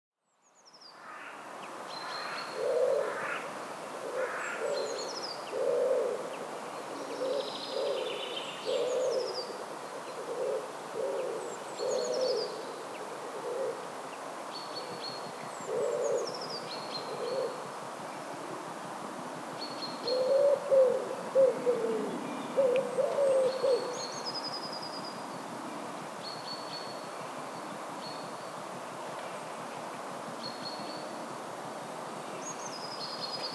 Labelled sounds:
Common Wood Pigeon (Columba palumbus)
- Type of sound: call, song
- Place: Jerikonmäki, Kirkkonummi, Uusimaa, Finland
- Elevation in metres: 10
- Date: 2017-04-01 06:43
- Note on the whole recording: Sounds of two pigeon-pairs in forest